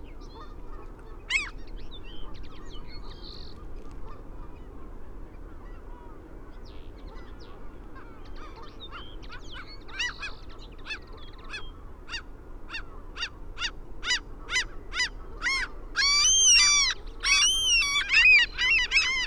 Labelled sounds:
Common Gull (Larus canus)